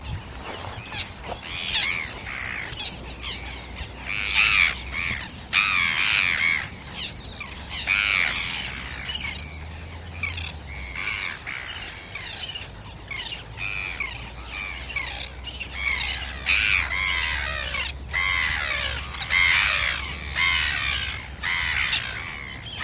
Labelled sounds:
Black-billed Gull (Chroicocephalus bulleri)
- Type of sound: call
- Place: Kereta, Waikato, New Zealand
- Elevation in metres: 0
- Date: 2020-01-20 10:00